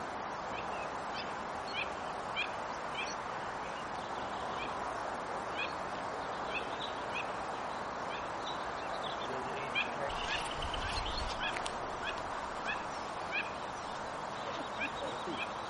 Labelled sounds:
Mandarin Duck (Aix galericulata)
- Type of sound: song
- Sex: female
- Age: adult
- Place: Leusden, Leusden, Utrecht, Netherlands
- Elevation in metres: 10
- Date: 2021-03-16 08:00
- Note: calls from a couple flying together